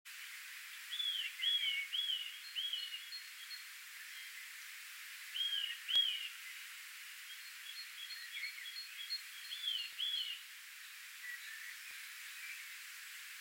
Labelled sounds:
Eurasian Nuthatch (Sitta europaea)
- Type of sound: song
- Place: Neuburg-Schrobenhausen (near Neuburg), Oberbayern, Bayern, Germany
- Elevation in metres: 380
- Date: 2015-03-29 05:00
- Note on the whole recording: -near the rim of mixed forest in an 'snag-tree area'-- sound was trapped! -- "Vielen Dank an Hr. Maximilian R.! -der meinen recorder Vorort Brachte"